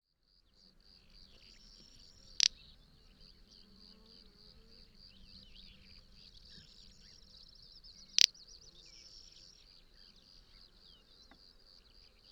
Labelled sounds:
Little Bustard (Tetrax tetrax)
- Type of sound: call
- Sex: male
- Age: adult
- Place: Vega de Toledo (near San Martín de Montalbán), Toledo, Castile-La Mancha, Spain
- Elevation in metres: 700
- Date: 2022-04-29 18:30
- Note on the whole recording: Male singing on territory. Habitat: agricultural crops, plain. Note: Location only approximate as a precaution and to avoid inconvenience to the species